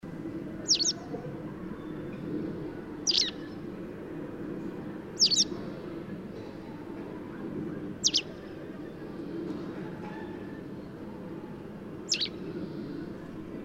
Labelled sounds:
White Wagtail (Motacilla alba)
- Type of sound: call, flight call, song
- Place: Esparreguera, Baix Llobregat, Catalunya, Spain
- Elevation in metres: 240
- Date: 2020-03-29 08:00
- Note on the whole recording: Perched until 1:02, flight call 1:05 when it changes of perch and song in 1:30